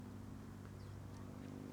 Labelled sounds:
Common Reed Bunting (Emberiza schoeniclus)
- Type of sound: flight call
- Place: Wijk bij Duurstede, Wijk bij Duurstede, Utrecht, Netherlands
- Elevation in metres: 4
- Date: 2020-10-17 11:50
- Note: Flight call given by a bird in a group of 3, given during autumn migration. Olympus LS12 with two Primo EM172 mics. Same group of birds as in XC596045